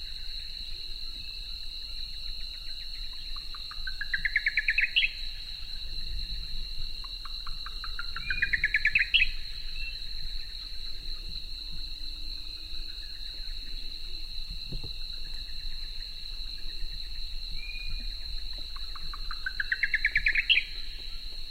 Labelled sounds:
Buff-collared Nightjar (Antrostomus ridgwayi)
- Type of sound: song